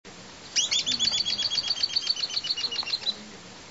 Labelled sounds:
Southern Beardless Tyrannulet (Camptostoma obsoletum)
- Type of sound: call
- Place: Serra do Cipo, Minas Gerais, Brazil
- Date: 1997-09-15
- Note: Laughing call